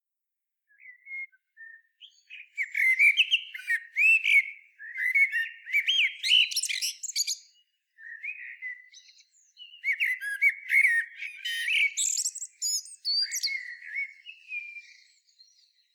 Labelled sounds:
Common Blackbird (Turdus merula)
- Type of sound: song
- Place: Essen-Werden, Ruhrgebiet, Nordrhein-Westfalen, Germany
- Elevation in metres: 80
- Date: 2016-07-12 04:57